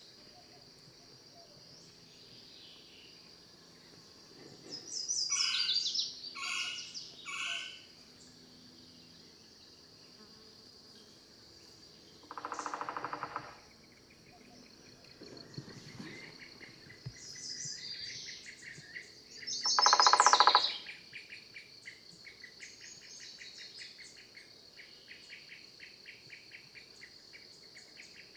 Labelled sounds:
Gila Woodpecker (Melanerpes uropygialis)